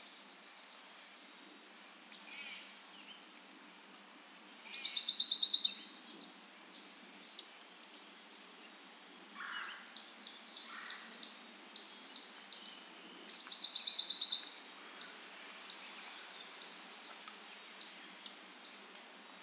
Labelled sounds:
Cerulean Warbler (Setophaga cerulea)